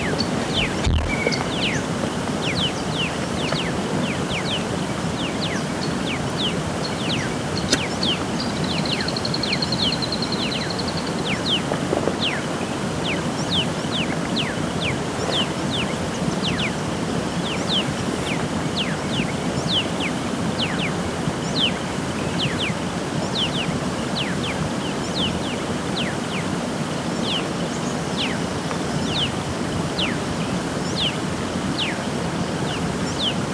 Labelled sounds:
Black-chested Mountain Tanager (Cnemathraupis eximia)
- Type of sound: dawn song